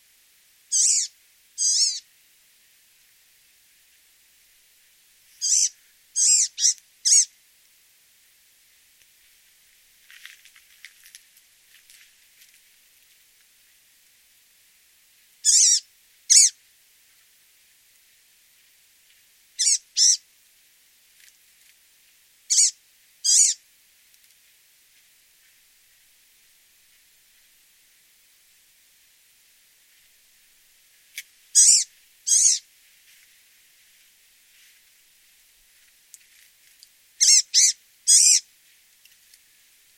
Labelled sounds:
Blue-grey Gnatcatcher (Polioptila caerulea)
- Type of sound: song